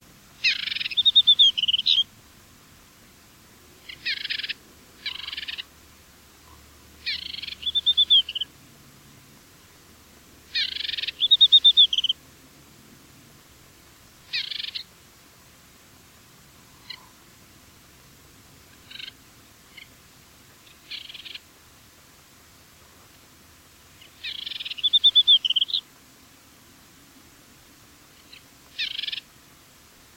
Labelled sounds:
African Desert Warbler (Curruca deserti)
- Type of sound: song
- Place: Hassilabied, Errachidia Province, Meknes-Tafilalet, Morocco
- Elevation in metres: 750
- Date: 2012-04-28 06:00